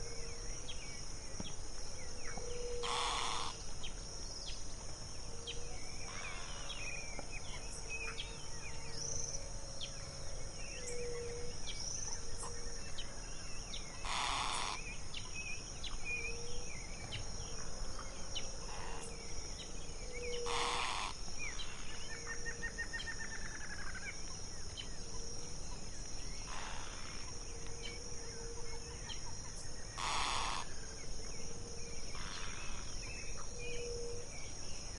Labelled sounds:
Greater Ani (Crotophaga major)
- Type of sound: call